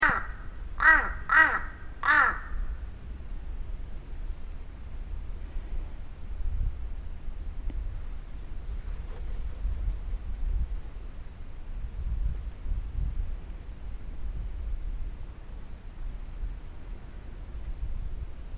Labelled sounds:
Large-billed Crow (Corvus macrorhynchos)
- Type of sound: call
- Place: Sarahan, Shimla, Himachal Pradesh, India
- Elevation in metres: 2200
- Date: 2012-12-28 11:00